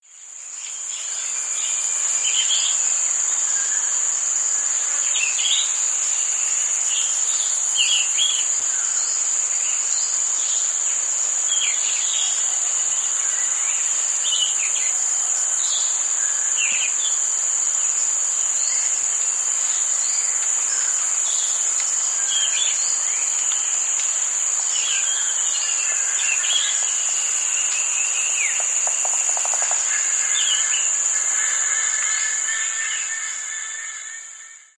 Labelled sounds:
Yellow-rumped Flycatcher (Ficedula zanthopygia)
- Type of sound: subsong
- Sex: male
- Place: Aft W'Lands Rd (near Singapore), Singapore
- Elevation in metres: 10
- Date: 2020-02-28 10:00